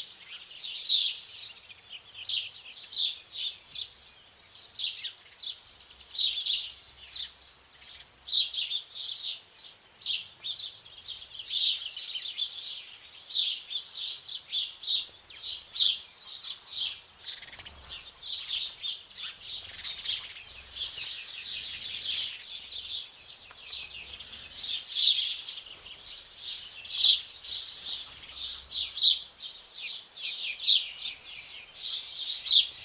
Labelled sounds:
House Sparrow (Passer domesticus)